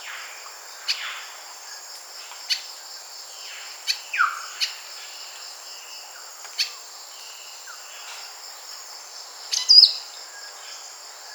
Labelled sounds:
Pacific Swallow (Hirundo tahitica)